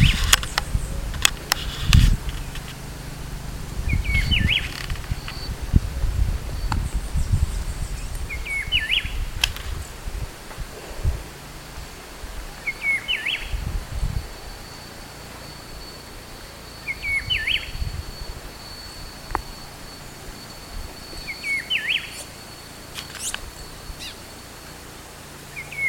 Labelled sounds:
Sooty-headed Wren (Pheugopedius spadix)
- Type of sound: song
- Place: Girón, Santander, Colombia
- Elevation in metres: 1000
- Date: 2017-02-25 17:30
- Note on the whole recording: Labelled as P. rutilus, I think is spadix. Heard on forest edge of foothill forest. Distance between recordings less of 10 meters